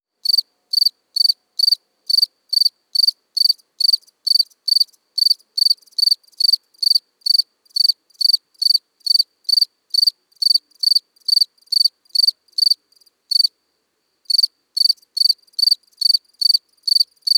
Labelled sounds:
Field Cricket (Gryllus campestris)
- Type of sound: calling song
- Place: Cordes-sur-Ciel, Tarn, Occitanie, France
- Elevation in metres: 260
- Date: 2024-04-13 21:30